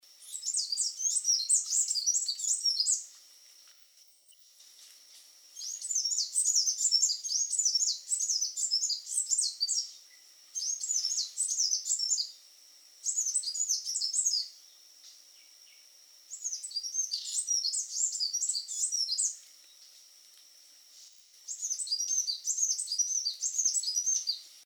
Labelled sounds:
Crimson-backed Sunbird (Leptocoma minima)
- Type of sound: song
- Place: Gudi, Salcet, India
- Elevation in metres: 10
- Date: 2020-11-15 08:30